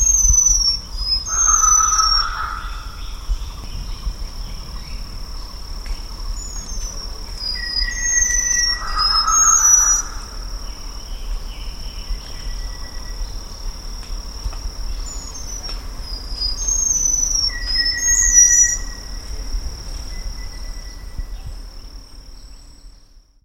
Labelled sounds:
Rufous-browed Flycatcher (Anthipes solitaris)
- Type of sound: song